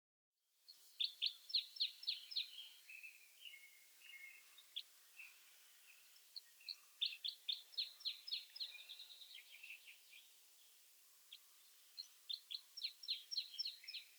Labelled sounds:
Red Crossbill (Loxia curvirostra)
- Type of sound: song
- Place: Helgøya, Ringsaker, Hedmark, Norway
- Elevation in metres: 280
- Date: 2016-04-17 15:06